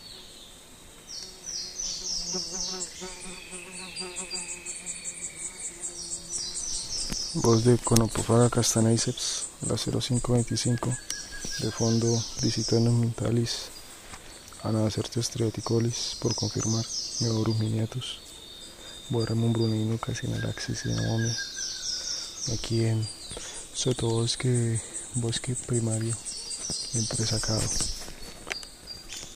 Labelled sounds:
Slate-throated Whitestart (Myioborus miniatus)
- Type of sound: song